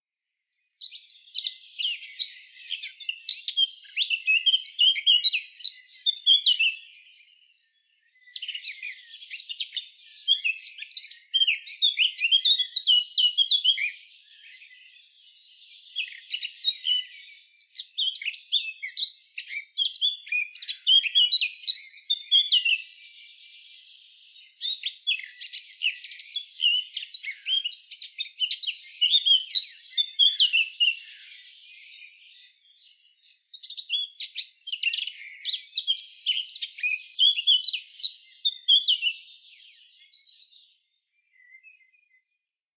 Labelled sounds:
Eurasian Blackcap (Sylvia atricapilla)
- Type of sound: song
- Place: Essen-Fischlaken, Ruhrgebiet, Nordrhein-Westfalen, Germany
- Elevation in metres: 130
- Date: 2017-06-18 04:54